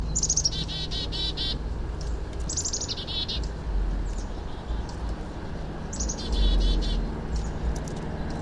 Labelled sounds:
Black-capped Chickadee (Poecile atricapillus)
- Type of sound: call
- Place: North Vancouver, Braemer street British Columbia, Canada
- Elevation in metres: 320
- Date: 2015-09-06 10:00